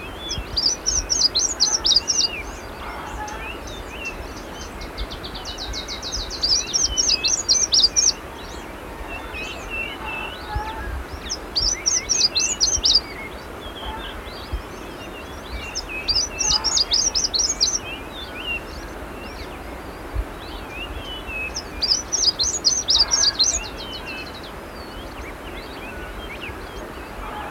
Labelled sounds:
Slate-throated Whitestart (Myioborus miniatus)
- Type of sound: song